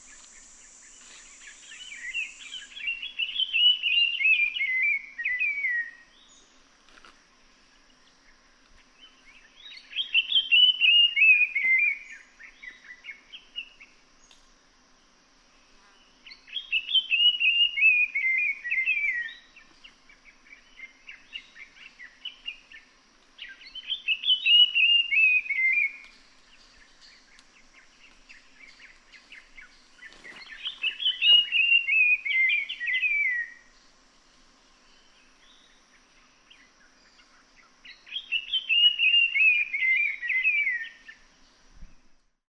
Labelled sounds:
Honeyguide Greenbul (Baeopogon indicator)